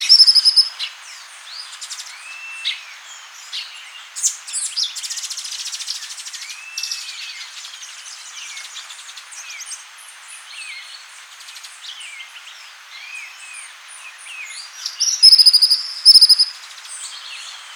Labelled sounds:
Tropical Kingbird (Tyrannus melancholicus)
- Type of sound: song
- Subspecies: melancholicus
- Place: Rio Canandé Reserve, Esmeraldas, Ecuador
- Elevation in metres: 300
- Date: 2012-03-20 6:28
- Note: two trill strophes